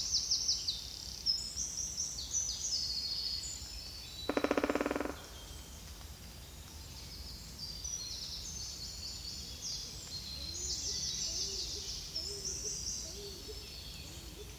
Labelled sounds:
Great Spotted Woodpecker (Dendrocopos major)
- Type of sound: drumming